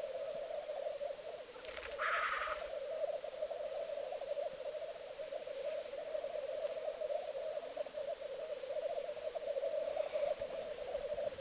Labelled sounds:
Black Grouse (Lyrurus tetrix)
- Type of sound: lekking